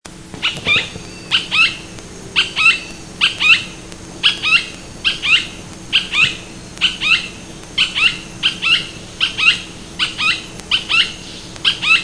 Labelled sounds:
Pernambuco Foliage-gleaner (Automolus lammi)
- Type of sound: call
- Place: Mata da Zambana, Usina São José, Igarassu, Pernambuco, Brazil
- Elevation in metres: 80
- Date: 2006-02-14 06:00